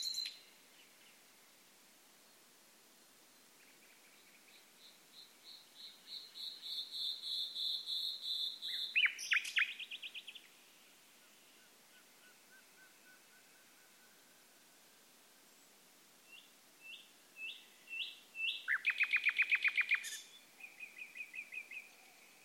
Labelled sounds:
Common Nightingale (Luscinia megarhynchos)
- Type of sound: song